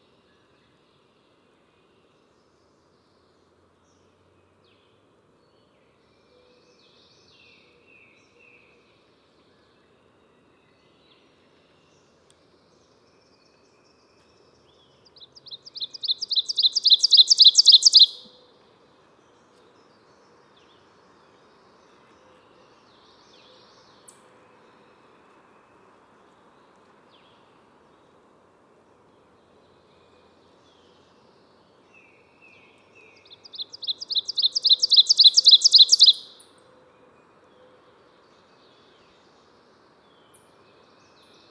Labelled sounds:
Ovenbird (Seiurus aurocapilla)
- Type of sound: song